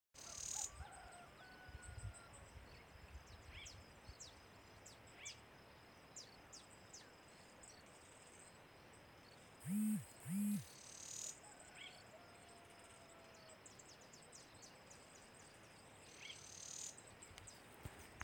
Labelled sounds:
Winding Cisticola (Cisticola marginatus)
- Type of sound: call
- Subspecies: nyansae
- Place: Osoit, oloitoktok, Kenya
- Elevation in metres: 1400
- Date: 2020-02-04 16:37
- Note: Habitat:damp grassland